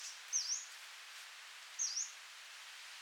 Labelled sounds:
Yellow-browed Warbler (Phylloscopus inornatus)
- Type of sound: call
- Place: Vicq-sur-Mer, Manche, Normandie, France
- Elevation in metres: 70
- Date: 2020-11-01 10:30